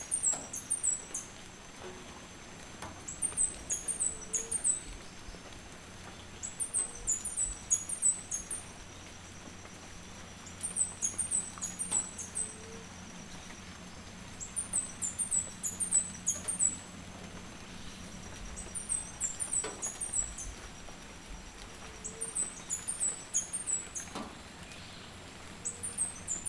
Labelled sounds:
Orange-billed Sparrow (Arremon aurantiirostris)
- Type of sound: song